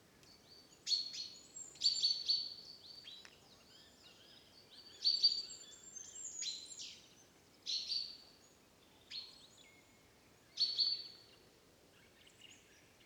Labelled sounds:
Common Chaffinch (Fringilla coelebs)
- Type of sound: call